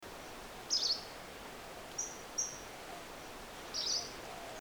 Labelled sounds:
Two-barred Warbler (Phylloscopus plumbeitarsus)
- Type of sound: call
- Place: Andong Bor Community Forest, Oddar Meanchey Province, Cambodia
- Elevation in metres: 60
- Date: 2010-11-08 08:00